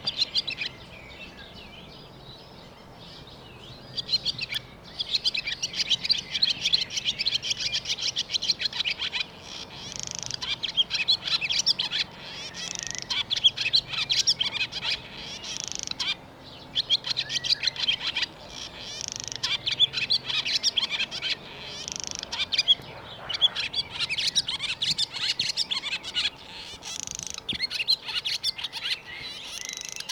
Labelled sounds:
Barn Swallow (Hirundo rustica)
- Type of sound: song
- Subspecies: rustica
- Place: Gedser, Danmarksgade, Denmark
- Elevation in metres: 0
- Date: 2014-05-21 15:32
- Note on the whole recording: Breeding in the area